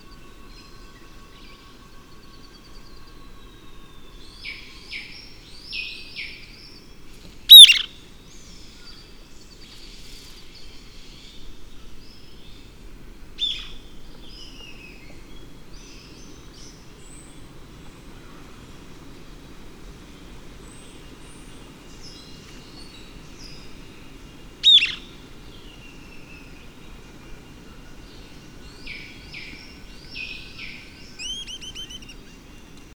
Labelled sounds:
Scaled Woodcreeper (Lepidocolaptes squamatus)
- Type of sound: call